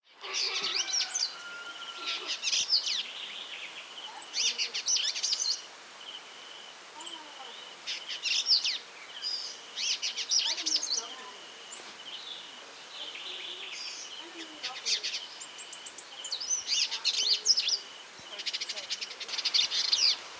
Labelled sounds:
Zambezi Indigobird (Vidua codringtoni)
- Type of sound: call, imitation, song, mimicry of host species
- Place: Near confluence of Rusitu and Buzi Rivers, close to Haroni Forest Reserve, just south of southern tip of Chimanimani Mtns, Zimbabwe
- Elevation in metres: 320
- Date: 1993-01-12 11:15